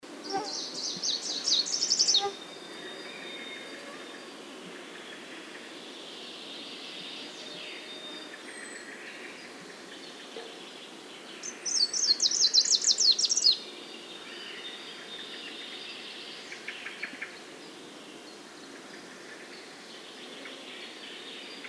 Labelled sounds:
Greenish Warbler (Phylloscopus trochiloides)
- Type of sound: song
- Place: Urszulin (near Zabrodzie), Włodawa County, Lublin Voivodeship, Poland
- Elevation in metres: 170
- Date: 2013-05-19 15:10
- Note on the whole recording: In habitat consisted with "habitat pattern" of species => tree shape, long leafy types of willows species (Salix alba L. – White Willow; Salix viminalis L. – common osier or Salix fragilis L. – Crack Willow) , growing from small slope and hanging over the watter - here small seasonal ponds inside the forest. Habitat rather omitted by other lowland species of Phylloscopidae